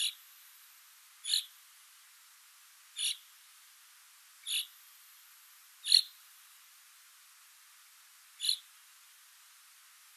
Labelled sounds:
Common Chaffinch (Fringilla coelebs)
- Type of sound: call